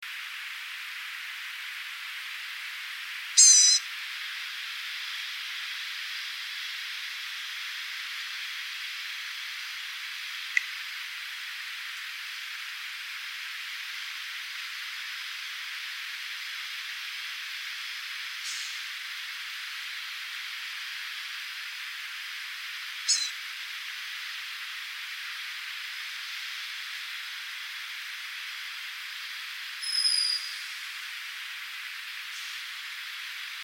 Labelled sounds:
Blue-grey Gnatcatcher (Polioptila caerulea)
- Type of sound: call
- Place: Slough Trail, 92nd-Glass Plant Rd, Portland, Multnomah County, Oregon, United States
- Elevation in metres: 10
- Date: 2019-01-04 14:05